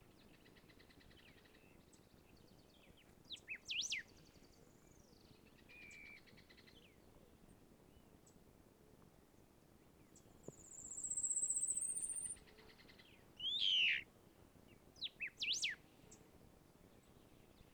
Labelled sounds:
Golden-billed Saltator (Saltator aurantiirostris)
- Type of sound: song